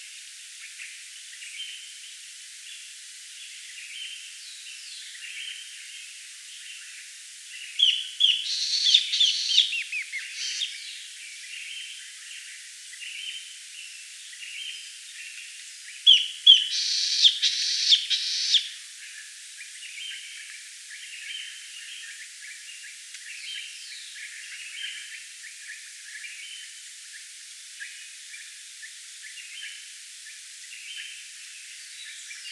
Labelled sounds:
Klages's Antbird (Drymophila klagesi)
- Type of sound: song